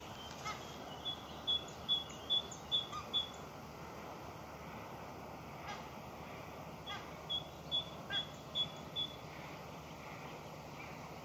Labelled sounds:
Great Tit (Parus major)
- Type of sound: song
- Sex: male
- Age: adult
- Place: Stockholm, Stockholm Municipality, Stockholms län, Sweden
- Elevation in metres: 30
- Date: 2023-06-09 07:00